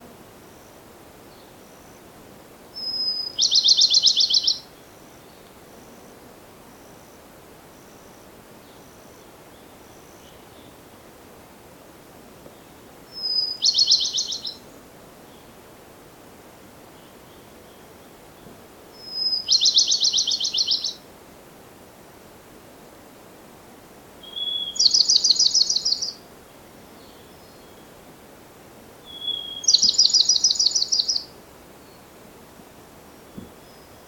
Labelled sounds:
Bachman's Sparrow (Peucaea aestivalis)
- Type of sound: song
- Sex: male
- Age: adult
- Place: Mayo, Lafayette County, Florida, United States
- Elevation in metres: 10
- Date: 2021-03-04 10:00
- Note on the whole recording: Photographed and recorded while singing in established breeding location of Slash Pines well maintained with frequent prescribed fire, understory grassy with scattered shrubs. At least three birds were singing, though not necessarily countersinging. Noise reduction in Audacity